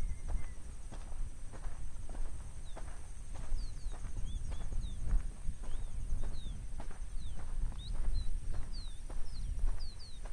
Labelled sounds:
Marsh Seedeater (Sporophila palustris)
- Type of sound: song